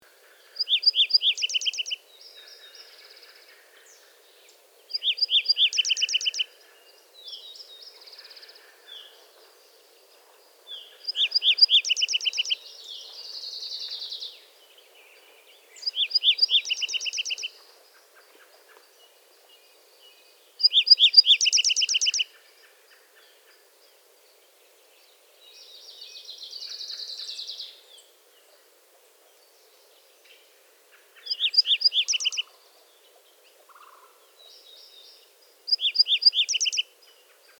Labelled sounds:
Yellow-eyed Junco (Junco phaeonotus)
- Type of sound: song
- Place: Barfoot Junction, Cochise Co., Arizona, United States
- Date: 2009-05-20 06:30